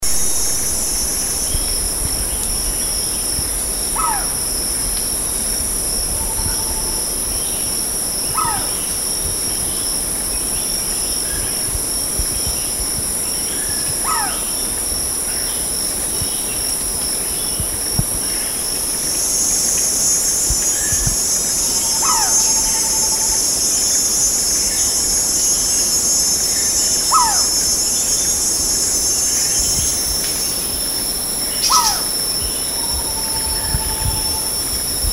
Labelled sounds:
Bornean Banded Pitta (Hydrornis schwaneri)
- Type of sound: call
- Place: Borneo Rainforest Lodge, Danum Valley, Sabah, Borneo, Malaysia
- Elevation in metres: 270
- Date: 2009-08-11
- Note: Gorgeous bird circled round us once after playback